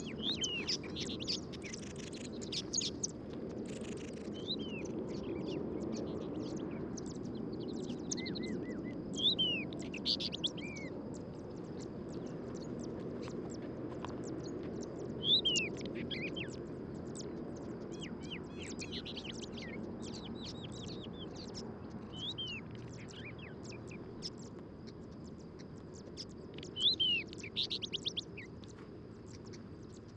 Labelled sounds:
Black Scrub Robin (Cercotrichas podobe)
- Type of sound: song
- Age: adult
- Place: Sunbah, Abu ʽArish, Jazan Province, Saudi Arabia
- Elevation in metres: 50
- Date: 2024-02-27 09:00